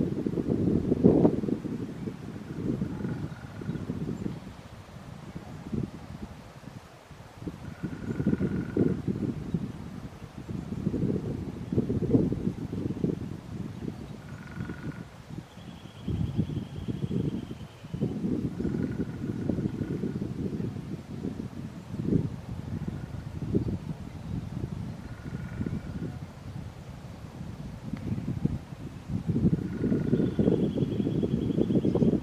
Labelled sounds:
Lesser Spotted Woodpecker (Dryobates minor)